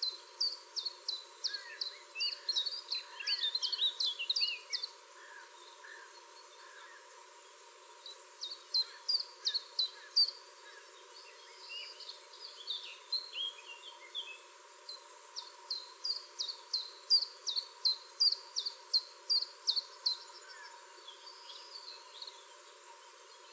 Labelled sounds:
Eurasian Blackcap (Sylvia atricapilla)
- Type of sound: song